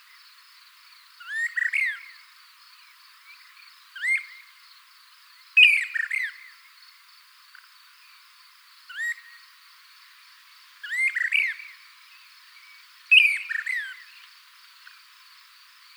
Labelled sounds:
Brown-crested Flycatcher (Myiarchus tyrannulus)
- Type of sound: dawn song